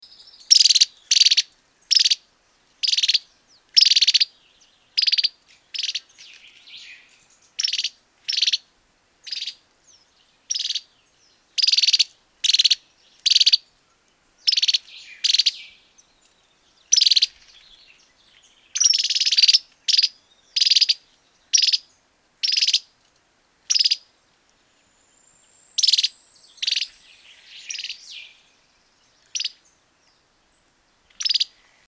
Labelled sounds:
Bolivian Spinetail (Cranioleuca henricae)
- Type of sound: call, song
- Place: Along road down to the Río Khatu; near Inquisivi, La Paz, Bolivia
- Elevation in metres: 2300
- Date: 2013-08-23 07:30
- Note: calls from the same bird as in XC146860, in response to pishing